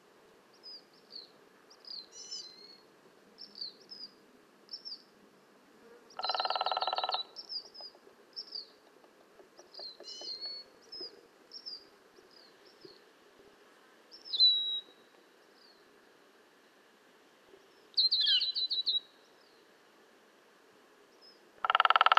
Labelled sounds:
Nuttall's Woodpecker (Dryobates nuttallii)